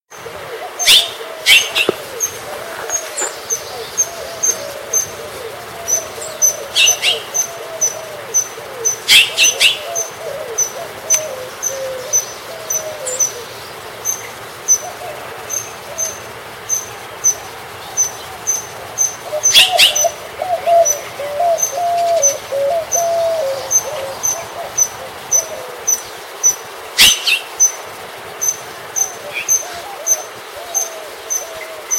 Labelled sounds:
Blue-throated Mountaingem (Lampornis clemenciae)
- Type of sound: call
- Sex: male
- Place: Portal, Cochise County, Arizona, United States
- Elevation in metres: 1500
- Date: 2015-04-25 09:30
- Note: Amplification and high-pass filter used in Audacity